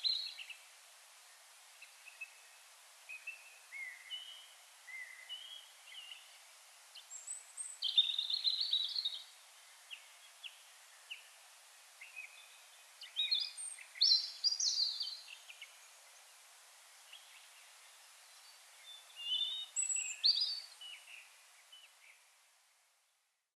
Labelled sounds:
European Robin (Erithacus rubecula)
- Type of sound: song